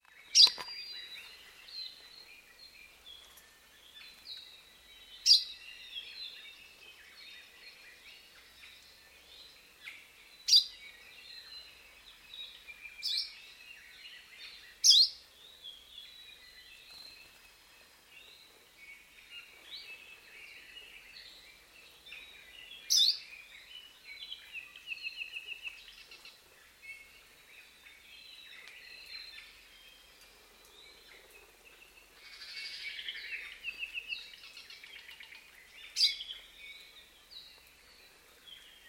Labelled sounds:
Hawaii Creeper (Loxops mana)
- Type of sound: call
- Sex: female
- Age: juvenile
- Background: Apapane (Himatione sanguinea), Omao (Myadestes obscurus), Iiwi (Drepanis coccinea)
- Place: Station 11-27, below Nauhi Experiment Station, Honohina Tract, Hakalau Forest NWR, Hawaii County, Hawaii, United States
- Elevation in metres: 1500
- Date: 2013-03-27 09:25
- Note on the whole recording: A pair of Hawai'i Creepers recorded at stations 11-27 (first segment) and 11-28 (2nd and 3rd segments) below Nauhi Experiment Station in Honohina Tract, Hakalau Forest NWR, during the 2013 Hakalau Forest Bird Survey. The pair came within a few feet at both stations, during these recordings. Neither of the birds was an adult male, and juvenile begging was heard soon after the end of the last recording, so presumably this was a female and juvenile and the adult was the louder and more vocal bird during these recordings. Sony PCM-M10, internal microphones, converted from LPCM 96/16 WAV using Audacity. High-pass filtered with settings 1kHz, 6dB